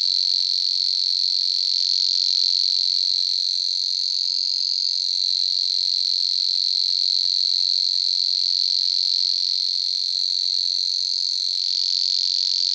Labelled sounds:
Savi's Warbler (Locustella luscinioides)